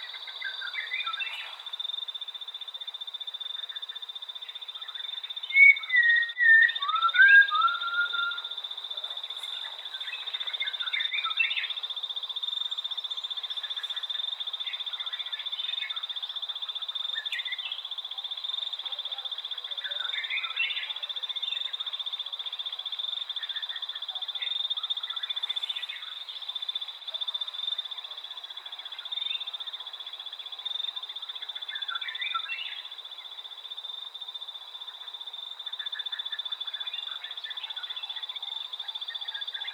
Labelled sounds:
Blue-shouldered Robin-Chat (Cossypha cyanocampter)
- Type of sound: song